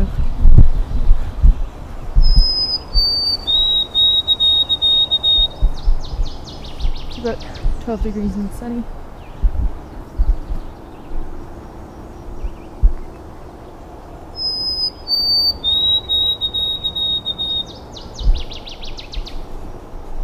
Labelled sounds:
White-throated Sparrow (Zonotrichia albicollis)
- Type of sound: song